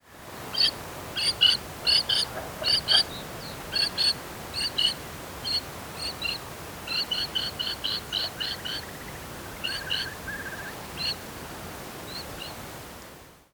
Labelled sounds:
Sandwich Tern (Thalasseus sandvicensis)
- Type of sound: flight call
- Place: Santa Maria (near Tavira), Tavira, Faro, Portugal
- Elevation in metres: 0
- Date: 2019-12-09 11:01